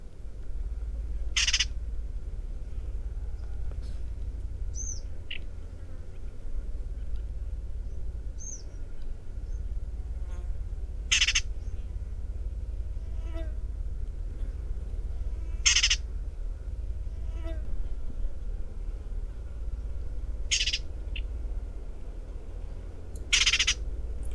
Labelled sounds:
Lesser Whitethroat (Curruca curruca)
- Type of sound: alarm call, call
- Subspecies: halimodendri
- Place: Al Batinah South Governorate, Oman
- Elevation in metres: 280
- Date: 2018-11-07 15:00